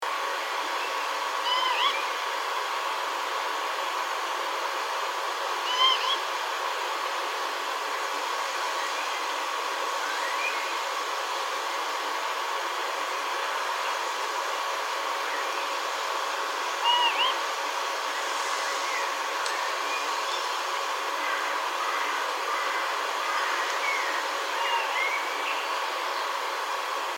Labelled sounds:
Northern Lapwing (Vanellus vanellus)
- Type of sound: nocturnal flight call
- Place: Great Britain (near Hexham), Northumberland, England, United Kingdom
- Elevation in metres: 150
- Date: 2022-03-13 05:30
- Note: Around 1 hour before sunrise - Dawn Chorus starting. Nocmig from garden with Telinga Stereo mk3 and parabola. 500 hz hpf. -6dB norm. Winds moderate SE